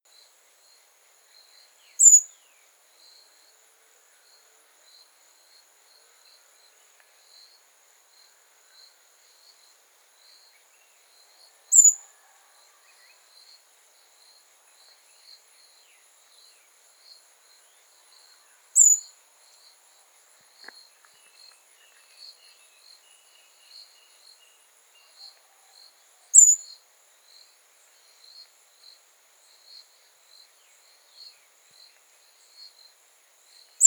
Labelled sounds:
Pale-bellied Hermit (Phaethornis anthophilus)
- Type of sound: call
- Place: Mana Dulce, Cundinamarca, Colombia
- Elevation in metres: 380
- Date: 2020-03-20 16:30
- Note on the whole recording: same ind. as XC537299